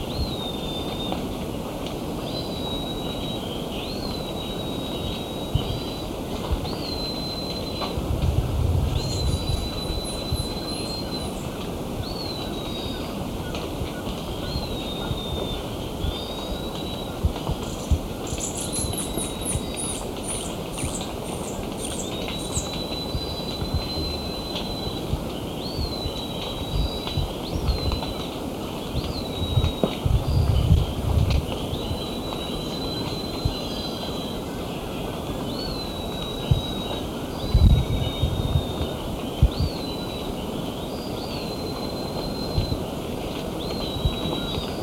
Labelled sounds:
Sickle-winged Guan (Chamaepetes goudotii)
- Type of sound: call